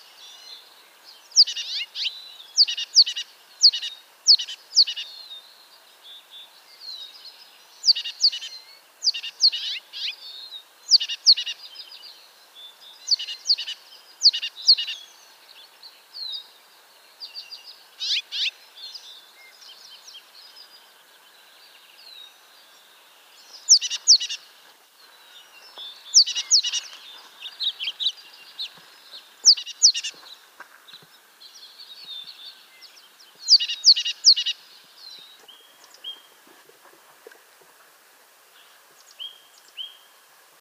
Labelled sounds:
Oak Titmouse (Baeolophus inornatus)